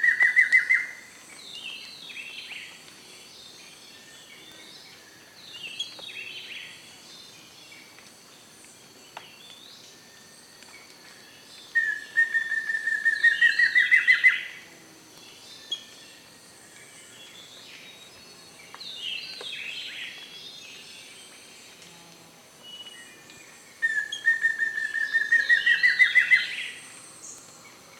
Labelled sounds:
Mayan Antthrush (Formicarius moniliger)
- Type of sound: song